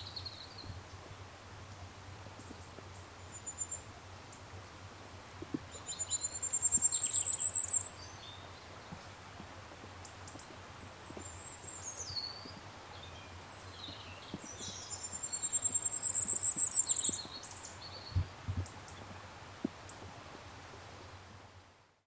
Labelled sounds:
Common Firecrest (Regulus ignicapilla)
- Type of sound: song